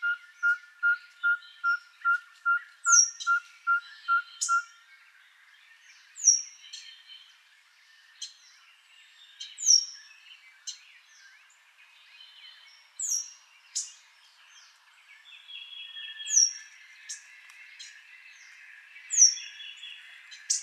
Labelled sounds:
Colima Pygmy Owl (Glaucidium palmarum)
- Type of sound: song